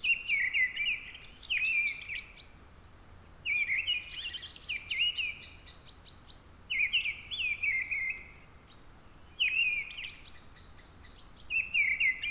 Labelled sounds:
Mistle Thrush (Turdus viscivorus)
- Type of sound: song